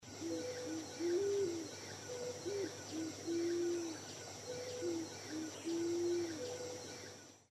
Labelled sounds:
Scaled Pigeon (Patagioenas speciosa)
- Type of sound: song
- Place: Las Delicias, Nicaragua
- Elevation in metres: 0